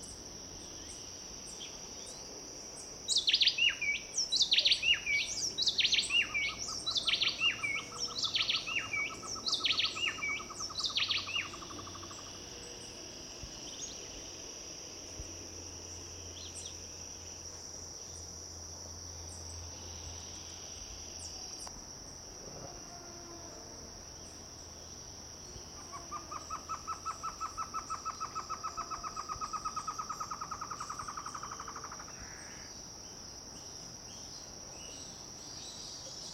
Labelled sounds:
Great Antshrike (Taraba major)
- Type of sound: song